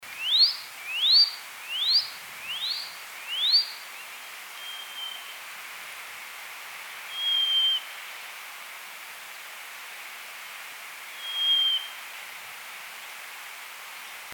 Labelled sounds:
Cinnamon-breasted Warbler (Euryptila subcinnamomea)
- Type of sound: song
- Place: Skitterykloof, South Africa
- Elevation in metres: 550
- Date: 2019-10-22 08:38